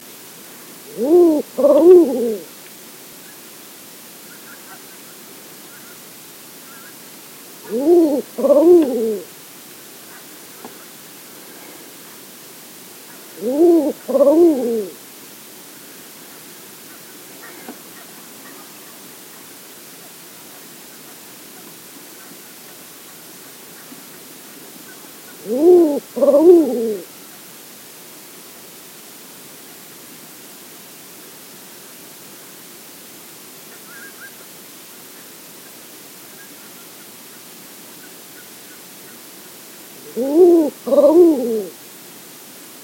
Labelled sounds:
King Eider (Somateria spectabilis)
- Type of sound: call, song
- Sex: male
- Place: Longyearbyen, Svalbard, Norway
- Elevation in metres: 20
- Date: 2019-06-11 06:00
- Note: Zoom F4 Telinga MK2 parabolic stereo